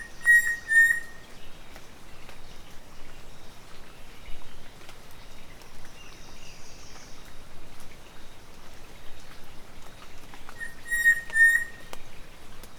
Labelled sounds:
Yellow-breasted Antpitta (Grallaria flavotincta)
- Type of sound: song